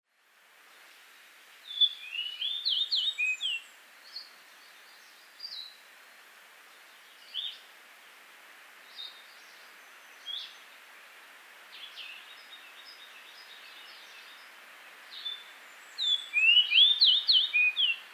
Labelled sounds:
Red Fox Sparrow (Passerella iliaca)
- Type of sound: song
- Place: Parc national de la Gaspésie (secteur du Mont Albert), La Haute-Gaspésie, Québec, Canada
- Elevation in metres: 280
- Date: 2016-05-22 06:20